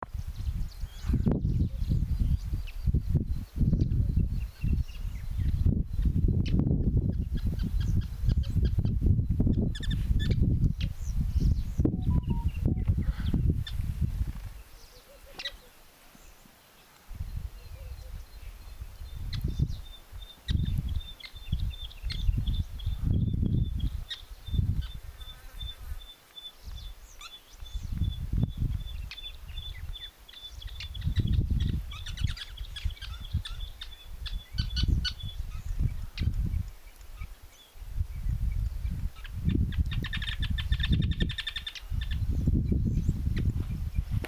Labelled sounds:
Sociable Weaver (Philetairus socius)
- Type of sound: flight call
- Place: Kalklaagte, De Werf, Petrusburg, South Africa
- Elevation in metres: 1200
- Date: 2022-10-22 11:00